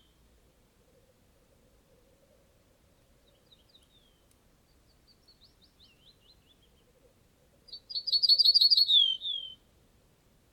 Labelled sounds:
Ortolan Bunting (Emberiza hortulana)
- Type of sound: song